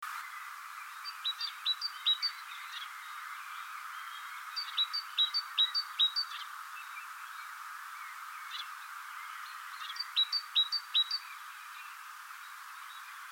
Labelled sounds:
Great Tit (Parus major)
- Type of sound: song
- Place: Augsburg, Siebentischwald, near Preßmarsches Gut, Germany
- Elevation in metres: 500
- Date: 2016-04-22 06:30
- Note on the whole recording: in mixed forest - at a treelined lane by a large open area -sound was trapped - recorder was fastened there in a apple tree